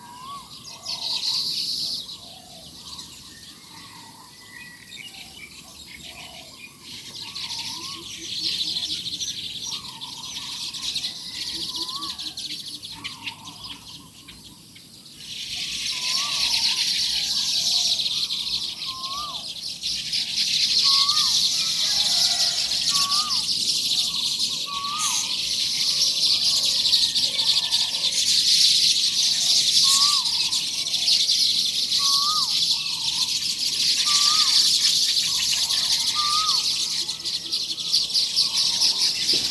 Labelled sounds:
Baya Weaver (Ploceus philippinus)
- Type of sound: call, song
- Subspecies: angelorum
- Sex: female, male
- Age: adult
- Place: eBird hotspot: Pak Phli--Tha Ruea paddies & aquaculture ponds, Thailand
- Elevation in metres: 10
- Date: 2024-03-16 07:00